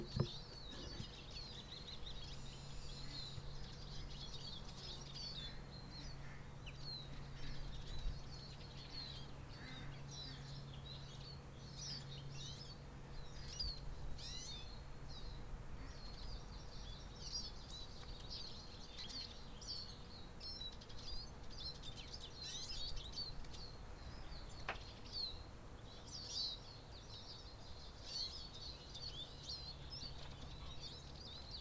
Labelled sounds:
Eurasian Siskin (Spinus spinus)
- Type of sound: call, song
- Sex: male, uncertain
- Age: adult
- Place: Kinloch, Isle of Rum, Scotland, United Kingdom
- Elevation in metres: 10
- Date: 2021-05-10 15:15